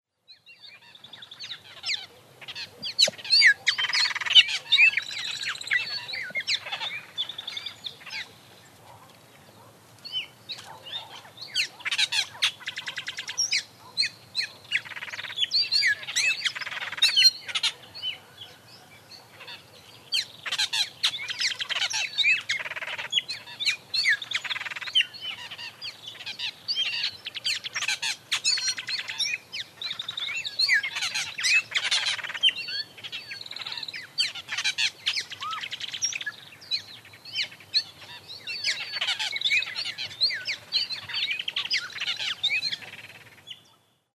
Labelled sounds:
Austral Blackbird (Curaeus curaeus)
- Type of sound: song
- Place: PN La Campana, Chile
- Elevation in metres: 400
- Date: 2007-09-29 17:00
- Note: Flock of 6-10